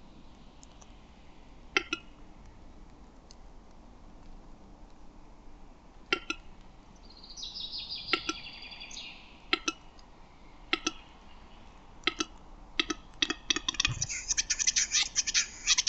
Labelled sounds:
Western Capercaillie (Tetrao urogallus)